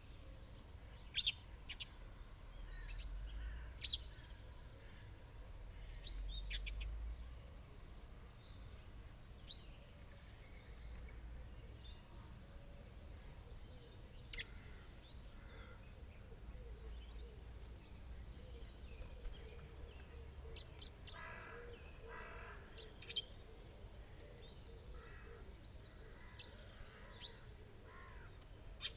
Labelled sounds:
Eurasian Tree Sparrow (Passer montanus)
- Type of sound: call